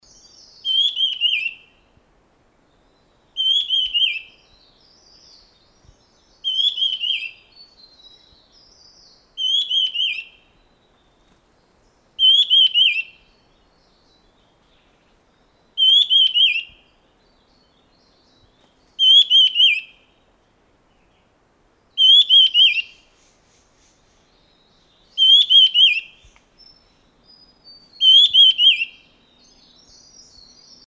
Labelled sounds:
Mountain Wren-Babbler (Gypsophila crassa)
- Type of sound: song
- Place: Mount Kinabalu, Sabah, Borneo, Malaysia
- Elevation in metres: 1830
- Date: 2008-07-08 07:13